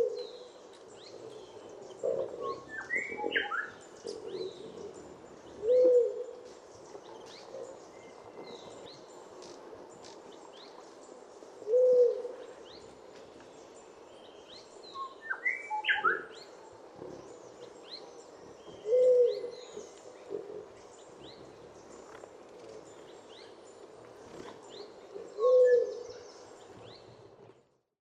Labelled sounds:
Tolima Dove (Leptotila conoveri)
- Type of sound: song